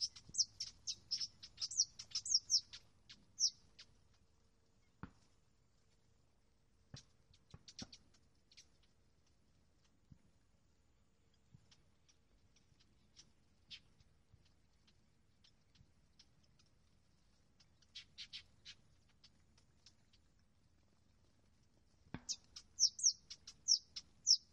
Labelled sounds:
Black-headed Weaver (Ploceus melanocephalus)